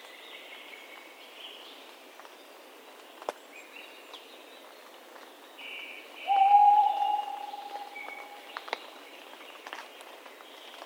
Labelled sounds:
Tawny Owl (Strix aluco)
- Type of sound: song